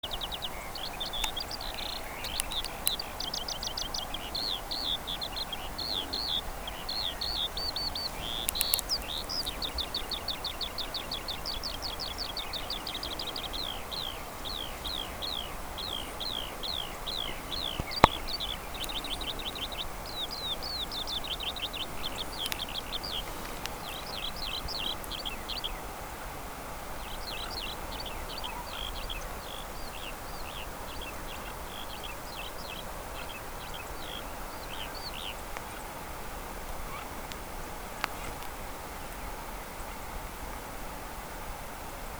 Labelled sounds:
Eurasian Skylark (Alauda arvensis)
- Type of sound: song
- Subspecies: intermedia
- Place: Mikhaylovskiy rayon, Primorskiy kray, Russian Federation
- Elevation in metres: 260
- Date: 2015-04-27 20:30